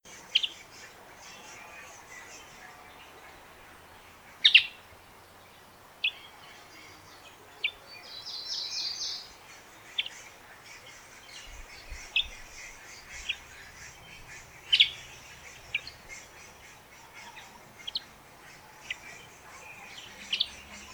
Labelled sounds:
Grey Silky-flycatcher (Ptiliogonys cinereus)
- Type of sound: call
- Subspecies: cinereus
- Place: El Astillero, Reserva Comunal, San Bartolomé Milpas Altas, Sacatepequez, Guatemala
- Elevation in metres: 2300
- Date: 2013-04-19 07:30